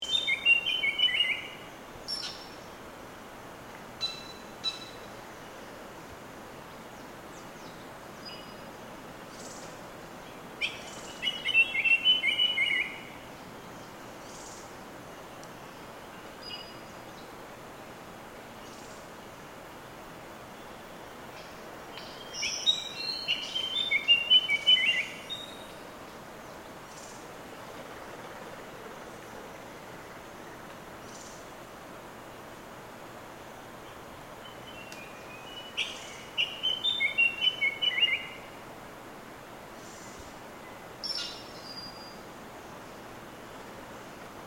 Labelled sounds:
Visayan Bulbul (Hypsipetes guimarasensis)
- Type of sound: song
- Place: Negros; Mt. Canlaon, Philippines
- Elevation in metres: 800
- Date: 2010-04-28
- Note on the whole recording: Previously published on AVoCet as AV10693. Certainty: 100%. ID determined by: not specifically indicated; recordist normally sees birds recorded and indicates if any question. GPS: estimate from Google Earth